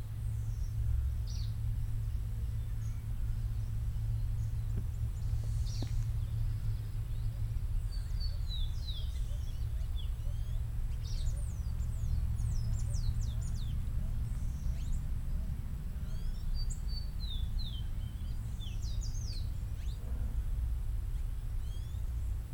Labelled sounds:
Palm Tanager (Thraupis palmarum)
- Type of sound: song